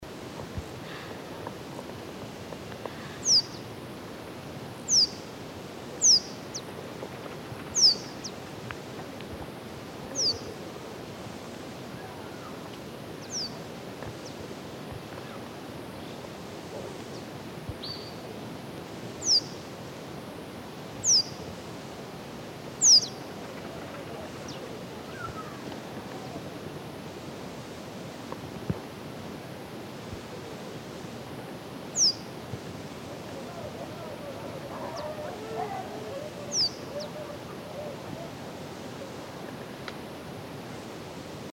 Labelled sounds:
Blue-and-white Swallow (Pygochelidon cyanoleuca)
- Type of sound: flight call
- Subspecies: cyanoleuca
- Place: PM Ecuador Carchi: Loma Laurel
- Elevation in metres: 2350
- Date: 1997-08-14